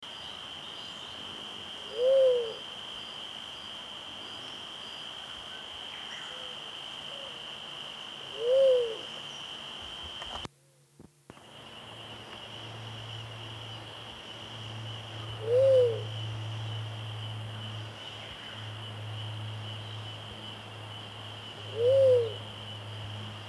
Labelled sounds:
Tolima Dove (Leptotila conoveri)
- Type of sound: call
- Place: Ibague, Tolima, Colombia
- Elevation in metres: 1950
- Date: 2007-05-19
- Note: just north of town